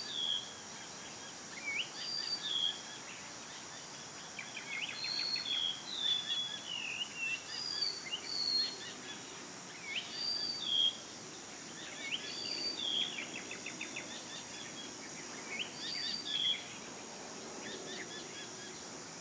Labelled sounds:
Golden-bellied Gerygone (Gerygone sulphurea)